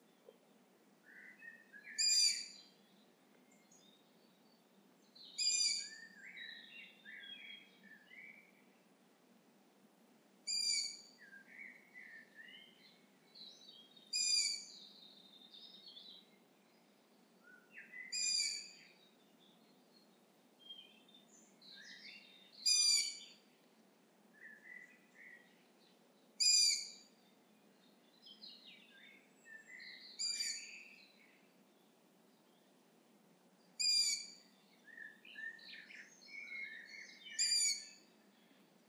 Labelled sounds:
Long-eared Owl (Asio otus)
- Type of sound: call
- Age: juvenile
- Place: Landkreis Dahme-Spreewald (near Königs Wusterhausen), Brandenburg, Germany
- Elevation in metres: 40
- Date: 2022-06-29 03:46